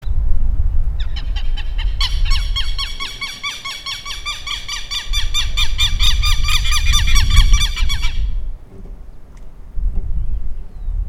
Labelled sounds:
Southern Lapwing (Vanellus chilensis)
- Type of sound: alarm call
- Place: Provincia de Guanacaste, Costa Rica
- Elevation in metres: 10
- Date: 2017-01-18 06:00